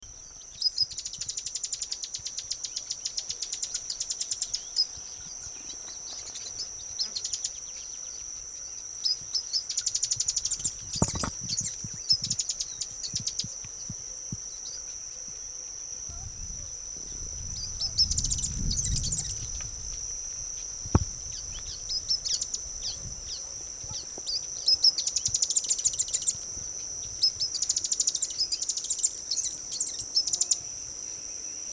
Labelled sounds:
Red-chested Sunbird (Cinnyris erythrocercus)
- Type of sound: song
- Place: Lake Kanyaboli, Siaya, Kenya
- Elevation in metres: 1100
- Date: 2020-03-04 09:00